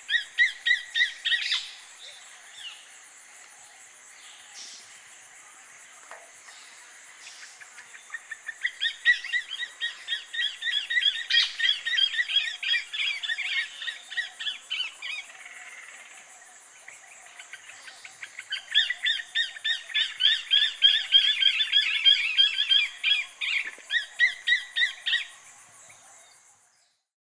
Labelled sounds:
Fine-spotted Woodpecker (Campethera punctuligera)
- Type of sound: call